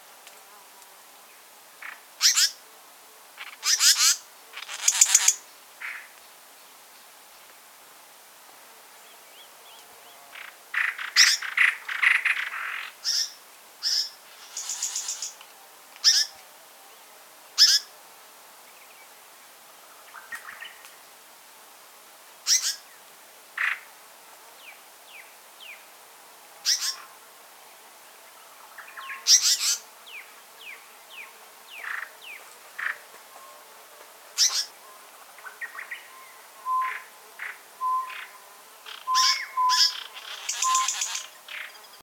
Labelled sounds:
Blue-mantled Crested Flycatcher (Trochocercus cyanomelas)